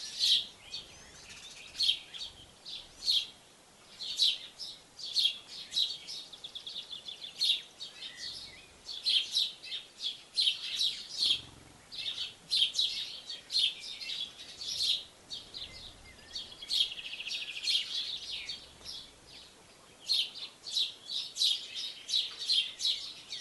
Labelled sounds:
House Sparrow (Passer domesticus)